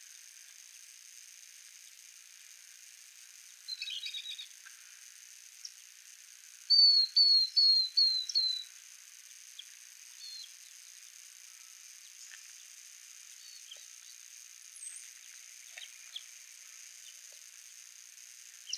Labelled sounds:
Northern Beardless Tyrannulet (Camptostoma imberbe)